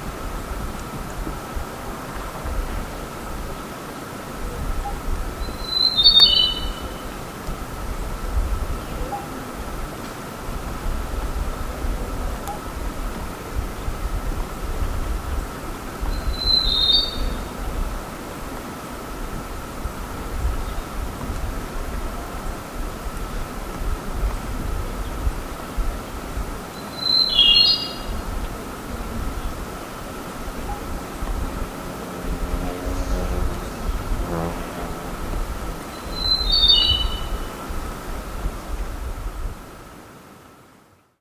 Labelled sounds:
White-tailed Robin (Myiomela leucura)
- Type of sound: song